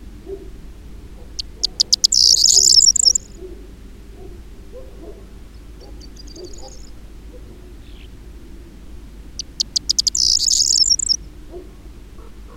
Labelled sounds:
Corn Bunting (Emberiza calandra)